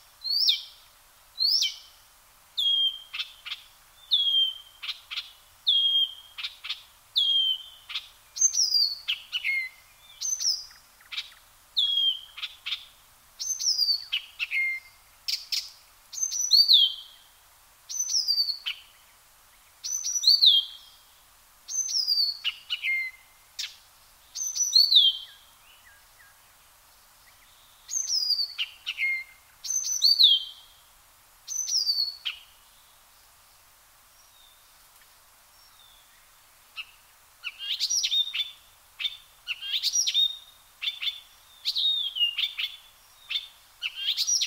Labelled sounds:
Blyth's Reed Warbler (Acrocephalus dumetorum)